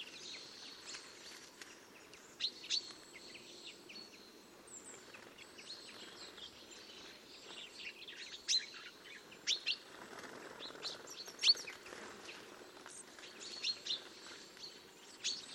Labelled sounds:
Common Chaffinch (Fringilla coelebs)
- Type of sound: call